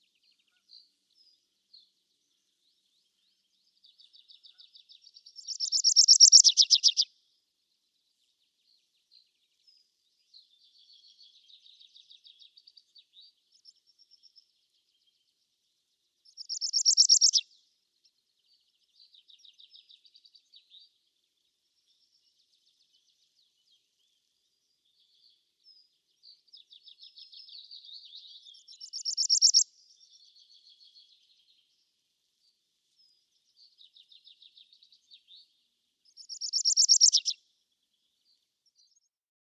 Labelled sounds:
Tree Pipit (Anthus trivialis)